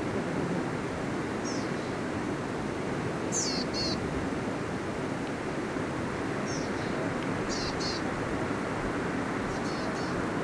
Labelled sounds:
Grey-headed Chickadee (Poecile cinctus)
- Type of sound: call